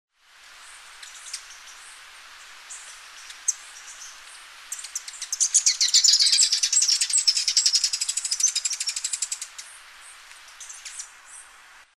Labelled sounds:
Superciliaried Hemispingus (Thlypopsis superciliaris)
- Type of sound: song
- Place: Dinira National Park, Lara, Venezuela
- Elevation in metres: 2400
- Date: 2000-07-24 09:00
- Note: ID certainty 100%. (Archiv. tape 112 side A track 5 seq. A)